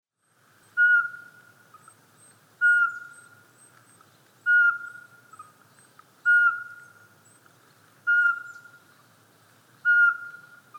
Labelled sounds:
Eurasian Pygmy Owl (Glaucidium passerinum)
- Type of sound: song
- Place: Östervåla area, Uppland, Sweden
- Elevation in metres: 50
- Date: 2012-02-04 11:10